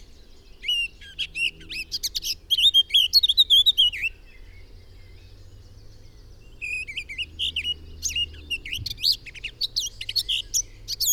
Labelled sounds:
Eurasian Blackcap (Sylvia atricapilla)
- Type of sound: song